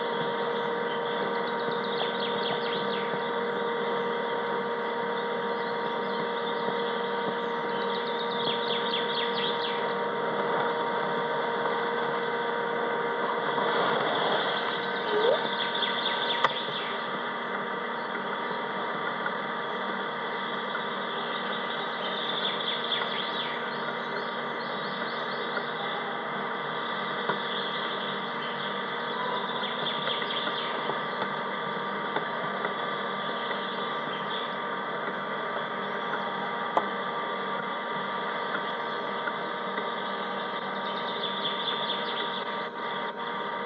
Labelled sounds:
Common Chaffinch (Fringilla coelebs)
- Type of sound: song